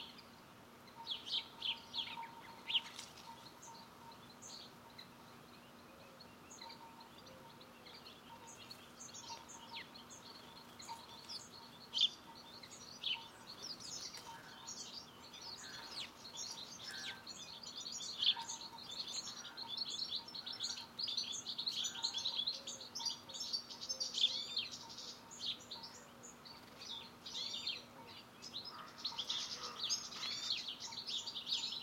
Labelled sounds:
House Sparrow (Passer domesticus)